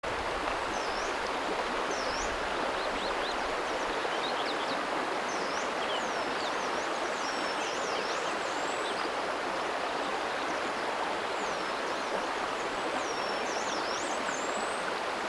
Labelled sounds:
Yellow-browed Warbler (Phylloscopus inornatus)
- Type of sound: song
- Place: Momskiy Natsional'nyy Ulus, Sakha Republic, Russian Federation
- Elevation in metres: 500
- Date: 2021-06-14 08:30